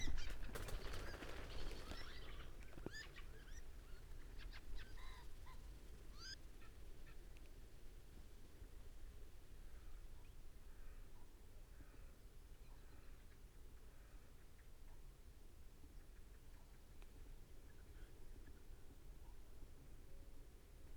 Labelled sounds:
Fieldfare (Turdus pilaris)
- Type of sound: call, flight call
- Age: adult
- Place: Ryedale District, (near West Lutton), North Yorkshire, England, United Kingdom
- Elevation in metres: 100
- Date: 2020-11-28 08:28